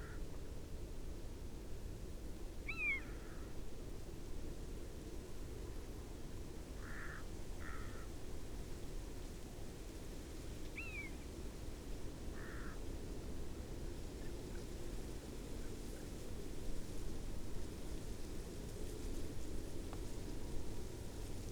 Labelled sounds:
Common Buzzard (Buteo buteo)
- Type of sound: call, flight call, song
- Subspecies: buteo
- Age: adult
- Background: Rook (Corvus frugilegus)
- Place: Ryedale District (near West Lutton), North Yorkshire, England, United Kingdom
- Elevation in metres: 90
- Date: 2021-10-26 07:57